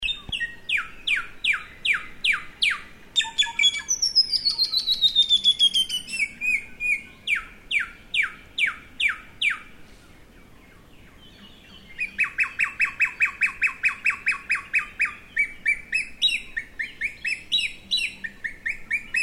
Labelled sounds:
Bare-throated Whistler (Pachycephala nudigula)
- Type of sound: song
- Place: Golo Lusang, Flores, Indonesia
- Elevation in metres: 1100
- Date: 2015-10-09 08:00